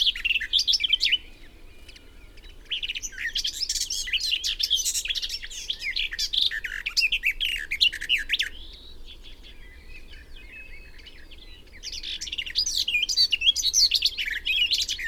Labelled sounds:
Garden Warbler (Sylvia borin)
- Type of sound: song
- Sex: male
- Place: Ryedale District (near Helperthorpe), North Yorkshire, England, United Kingdom
- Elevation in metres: 80
- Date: 2011-05-21 06:12